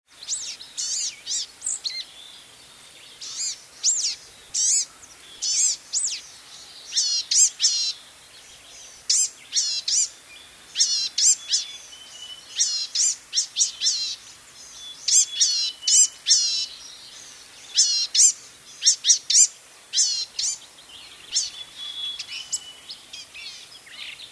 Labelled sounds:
Blue-grey Gnatcatcher (Polioptila caerulea)
- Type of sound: song
- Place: Mount Laguna, Desert View Rd, San Diego County, California, United States
- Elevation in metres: 1800
- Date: 2021-05-10 11:09